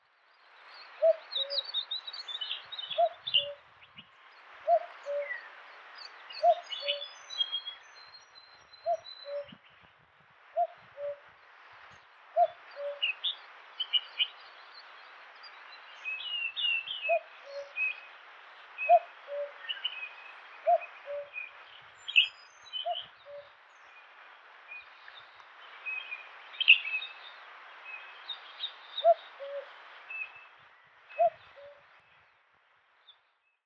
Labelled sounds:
Common Cuckoo (Cuculus canorus)
- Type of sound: song
- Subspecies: bakeri
- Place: Muang Nan Highlands (Buffalo farm area), Luang Prabang, Laos
- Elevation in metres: 1700
- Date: 2023-04-16 09:30